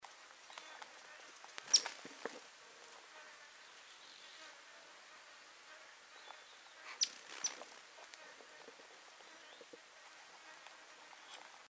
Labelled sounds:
Plain-capped Starthroat (Heliomaster constantii)
- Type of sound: call
- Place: Madera Canyon, Santa Cruz Co., Arizona, United States
- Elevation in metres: 1500
- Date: 2014-08-25 09:00
- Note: Response by the same individual as in XC193253 to an imitation of Glaucidium brasilianum, Returning to perch about 5m up in Oak-Juniper-Sycamore canyon vegetation